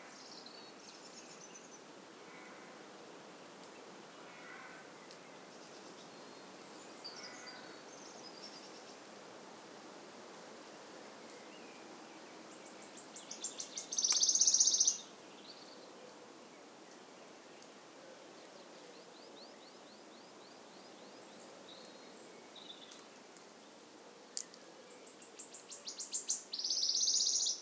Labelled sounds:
Wood Warbler (Phylloscopus sibilatrix)
- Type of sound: song